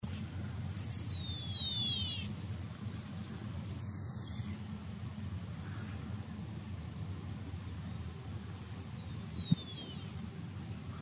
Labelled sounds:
Yellowish Pipit (Anthus lutescens)
- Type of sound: flight call
- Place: Ilha do Lisboa, Mundaú Lagoon, Maceió, Alagoas, Brazil
- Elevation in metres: 0
- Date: 2021-05-05 07:30